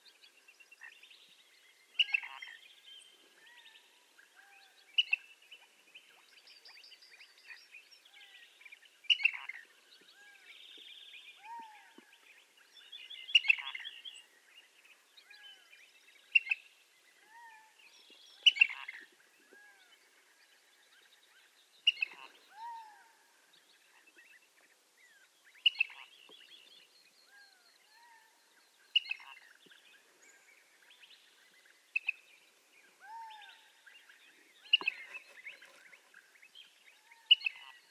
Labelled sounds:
Ash-throated Flycatcher (Myiarchus cinerascens)